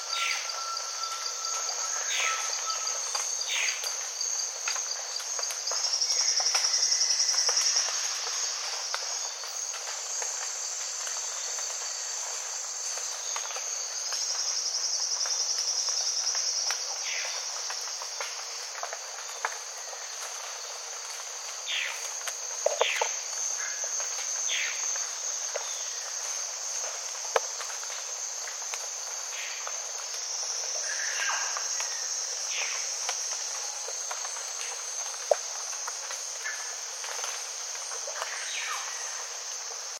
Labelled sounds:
Reddish-winged Bare-eye (Phlegopsis erythroptera)
- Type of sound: call